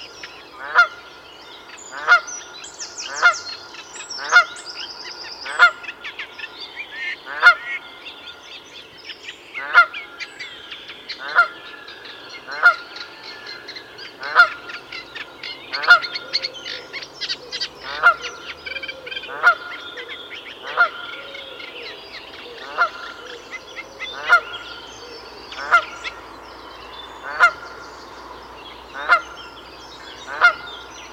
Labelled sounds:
Canada Goose (Branta canadensis)
- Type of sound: alarm call